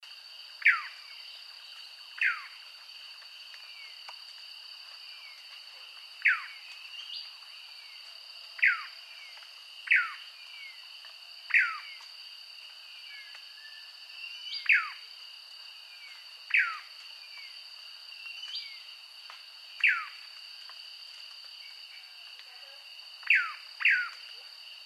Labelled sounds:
Yungas Manakin (Chiroxiphia boliviana)
- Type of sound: song
- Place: Plataforma, San Martin, Peru
- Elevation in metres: 1600
- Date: 2015-06-26 09:30